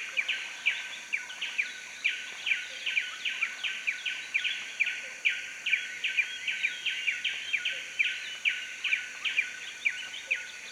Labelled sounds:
Pin-striped Tit-Babbler (Mixornis gularis)
- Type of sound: song